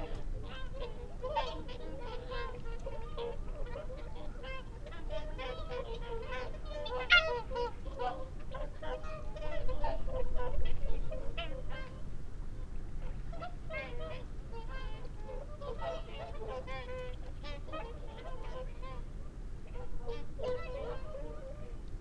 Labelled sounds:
Whooper Swan (Cygnus cygnus)